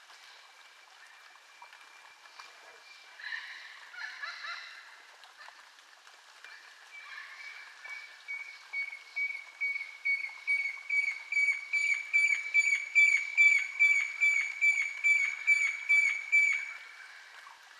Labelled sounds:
Eared Quetzal (Euptilotis neoxenus)
- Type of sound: song